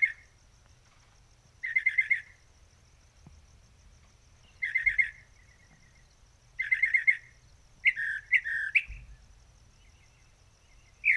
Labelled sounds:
Northern Mockingbird (Mimus polyglottos)
- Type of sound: song